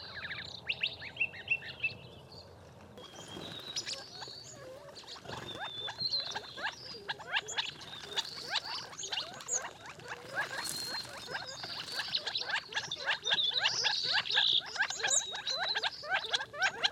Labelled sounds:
Gambel's Quail (Callipepla gambelii)